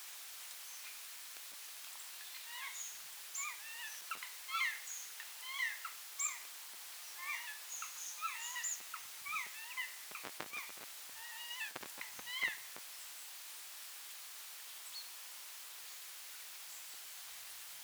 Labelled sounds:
Black Woodpecker (Dryocopus martius)
- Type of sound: begging call